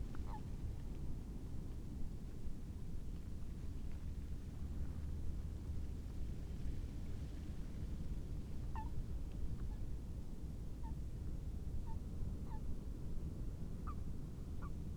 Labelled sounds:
Common Toad (Bufo bufo)
- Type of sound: advertisement call